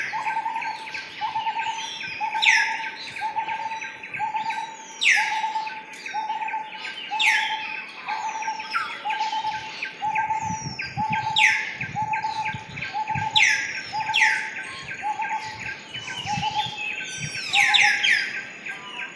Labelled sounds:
Lineated Barbet (Psilopogon lineatus)
- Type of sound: song
- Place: Chhotkei, Satkosia, Angul, Northern Division, Odisha, India
- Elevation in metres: 200
- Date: 2023-03-20 12:04